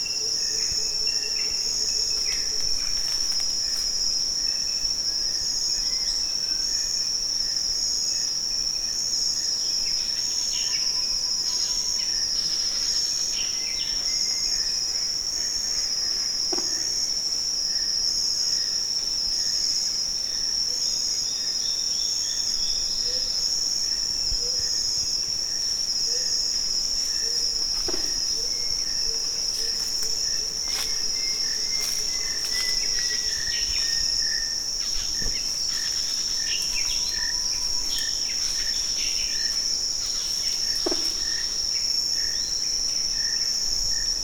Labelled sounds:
Green-breasted Pitta (Pitta reichenowi)
- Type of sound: call